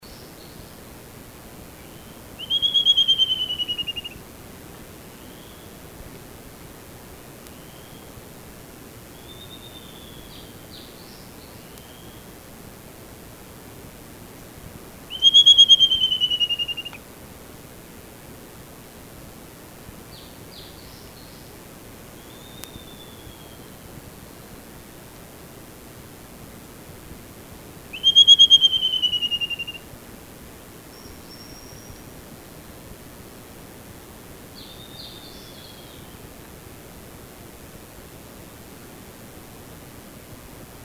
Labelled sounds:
Slaty-crowned Antpitta (Grallaricula nana)
- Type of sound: song
- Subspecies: nana
- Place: Napo: pass of Cord. de los Guacamayos, Ecuador
- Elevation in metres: 2300
- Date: 1991-09-04